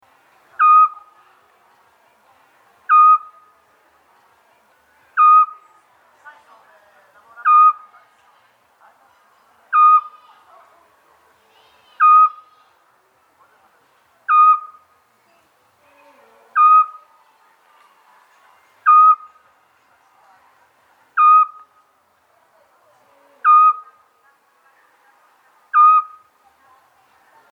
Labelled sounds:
Eurasian Scops Owl (Otus scops)
- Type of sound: song
- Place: Narbolia, Sardegna, Italy
- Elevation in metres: 0
- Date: 2018-07-31